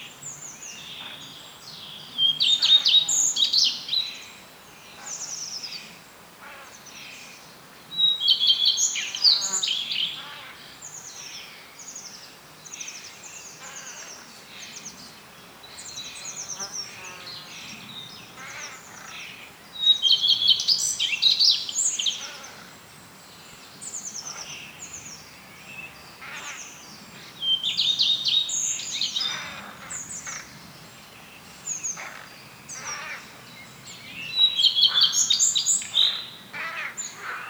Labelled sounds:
Common Redstart (Phoenicurus phoenicurus)
- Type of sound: song